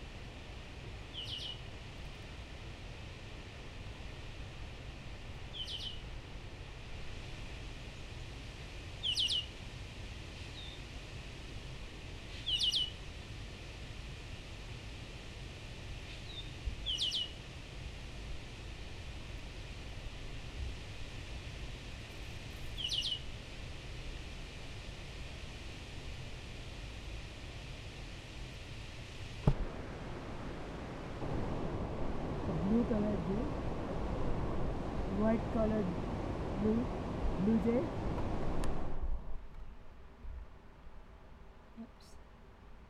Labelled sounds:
White-collared Jay (Cyanolyca viridicyanus)
- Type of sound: call